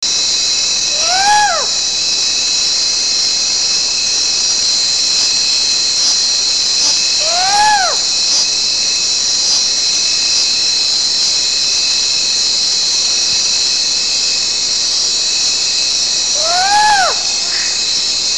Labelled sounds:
Mottled Owl (Strix virgata)
- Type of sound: call
- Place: Itahuania road - Manu (Madre de Dios), Peru
- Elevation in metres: 450
- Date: 2008-04-21 19:00